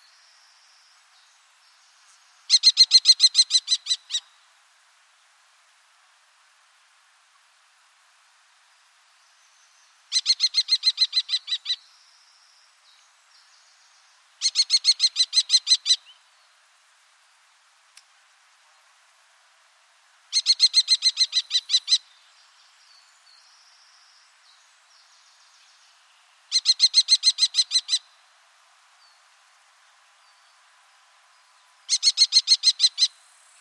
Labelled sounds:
Common Kestrel (Falco tinnunculus)
- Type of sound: song